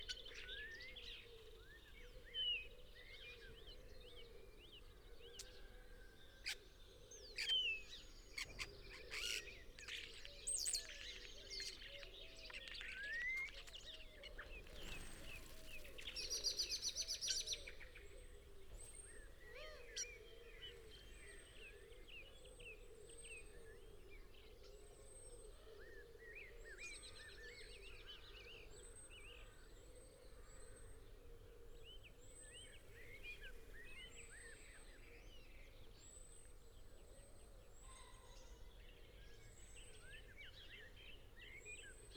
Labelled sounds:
Common Starling (Sturnus vulgaris)
- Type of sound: call
- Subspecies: vulgaris
- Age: adult
- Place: Ryedale District (near Helperthorpe), North Yorkshire, England, United Kingdom
- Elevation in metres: 80
- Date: 2020-06-09 06:27